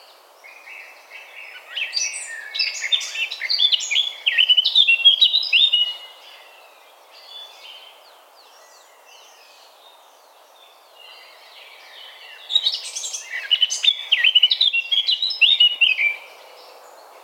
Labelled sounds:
Eurasian Blackcap (Sylvia atricapilla)
- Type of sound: song